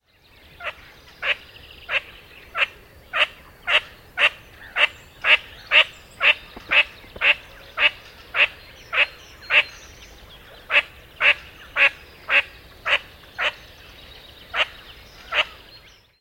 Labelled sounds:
Eurasian Teal (Anas crecca)
- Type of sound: call
- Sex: female
- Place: Kassinsaari, Putkilahti, Jyväskylä, Finland
- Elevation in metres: 80
- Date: 2008-04-27 07:00